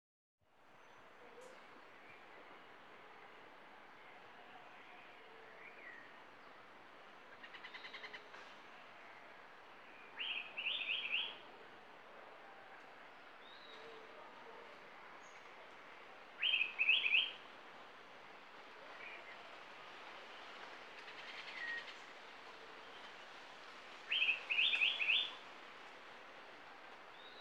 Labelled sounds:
Araripe Manakin (Antilophia bokermanni)
- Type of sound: call, song
- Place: Levada do Farias, Brabalha, Ceará, Brazil
- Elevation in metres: 750
- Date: 2018-11-09 15:30